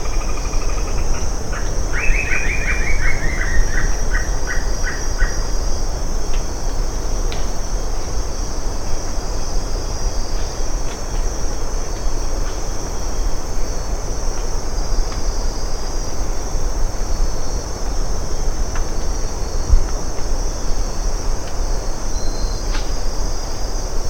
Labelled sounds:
Red-billed Scythebill (Campylorhamphus trochilirostris)
- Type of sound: song